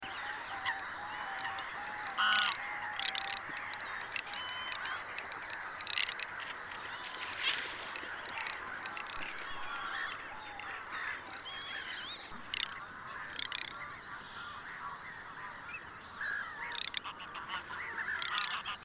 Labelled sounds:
Garganey (Spatula querquedula)
- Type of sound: song
- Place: Hornborgarsjön, Västergötland, Sweden
- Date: 2008-05-03